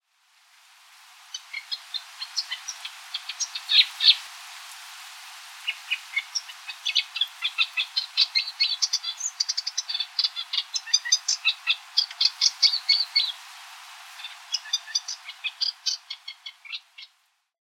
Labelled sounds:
African Reed Warbler (Acrocephalus baeticatus)
- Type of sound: song
- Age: adult
- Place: City of Matlosana (near Klerksdorp), Southern DC, North West, South Africa
- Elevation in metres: 1300
- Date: 2021-10-16 16:30
- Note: Singing from within reeds along small river. Very windy